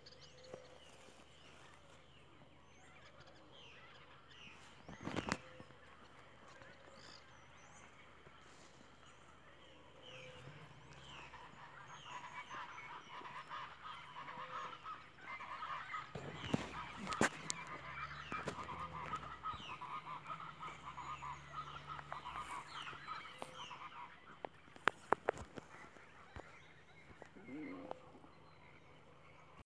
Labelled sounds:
Pale-headed Jacamar (Brachygalba goeringi)
- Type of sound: call